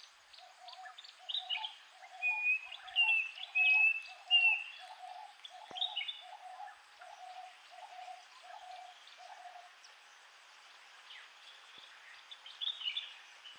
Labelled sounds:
Klaas's Cuckoo (Chrysococcyx klaas)
- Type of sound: song